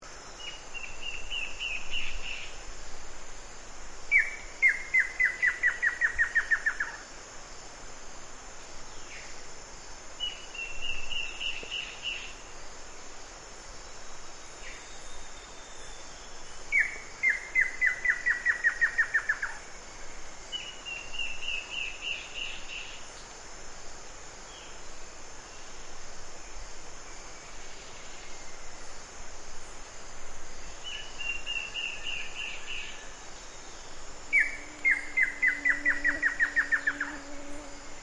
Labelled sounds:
Yellow-breasted Warbling Antbird (Hypocnemis subflava)
- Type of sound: song
- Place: Manu Learning Center, Madre de Dios, Peru
- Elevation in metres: 500
- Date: 2011-07-20 07:55
- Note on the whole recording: Target bird is not the loudest in this cut, unfortunately. Habitat is advanced secondary forest